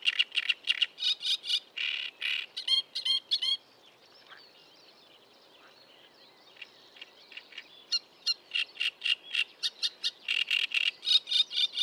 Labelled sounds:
Great Reed Warbler (Acrocephalus arundinaceus)
- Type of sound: song